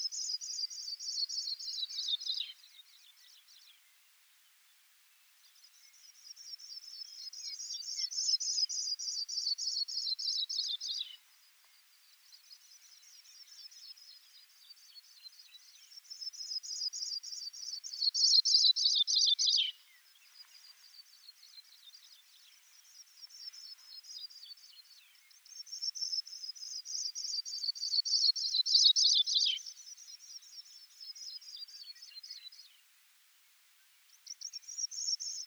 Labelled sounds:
Sprague's Pipit (Anthus spragueii)
- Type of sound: flight song